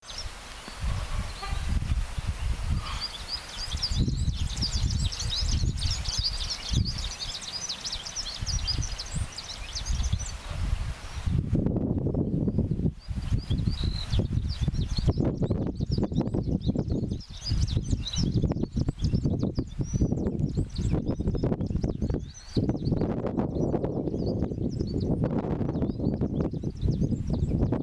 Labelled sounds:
Cape Canary (Serinus canicollis)
- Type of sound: song
- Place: Immigrant area, Petrusburg, Free State, South Africa
- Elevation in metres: 1300
- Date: 2019-07-27 10:00